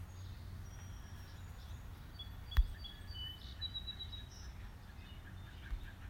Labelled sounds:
Song Sparrow (Melospiza melodia)
- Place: Scottdale, Westmoreland County, Pennsylvania, United States
- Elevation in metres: 340
- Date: 2021-05-01 09:30